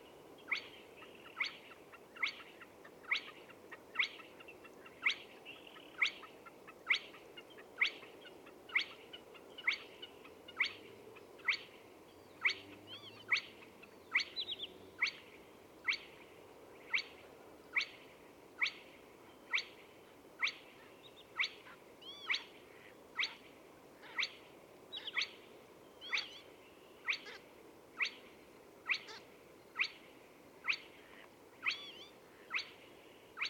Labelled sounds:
Spotted Crake (Porzana porzana)
- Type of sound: song